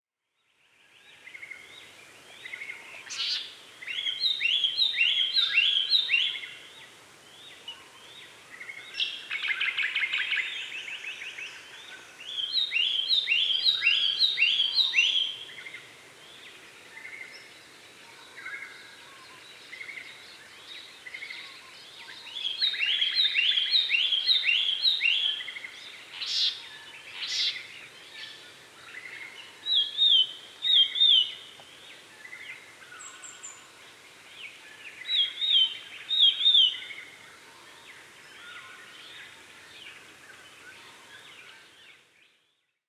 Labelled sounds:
Leaden Flycatcher (Myiagra rubecula)
- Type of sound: call, song
- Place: Eurimbula, Gladstone Regional, Queensland, Australia
- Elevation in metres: 10
- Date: 2018-09-09 07:30